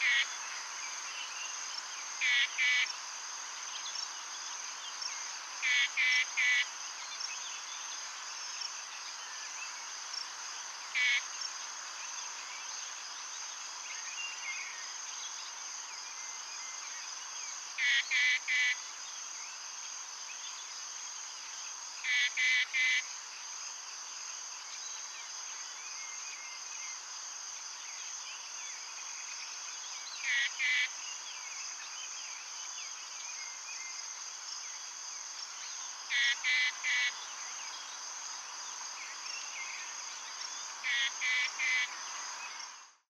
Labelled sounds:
Souza's Shrike (Lanius souzae)
- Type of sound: call